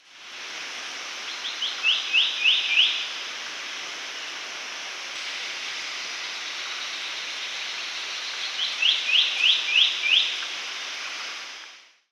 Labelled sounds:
Lesser Cuckooshrike (Lalage fimbriata)
- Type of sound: song
- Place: Gunung Halimun NP, West Java, Indonesia
- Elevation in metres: 1300
- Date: 2015-02-19 07:00